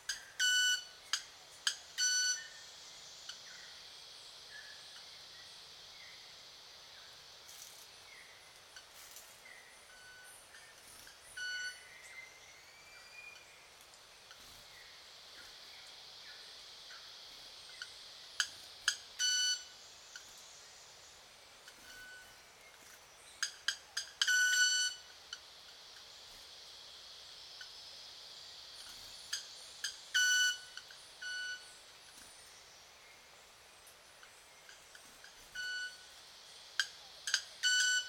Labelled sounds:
Club-winged Manakin (Machaeropterus deliciosus)
- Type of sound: song